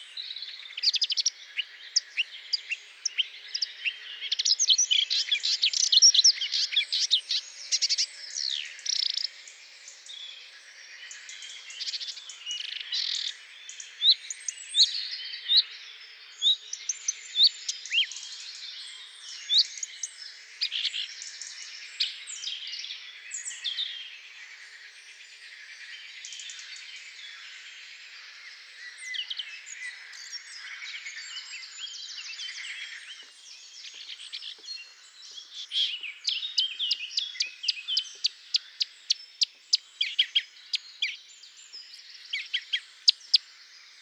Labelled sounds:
Marsh Warbler (Acrocephalus palustris)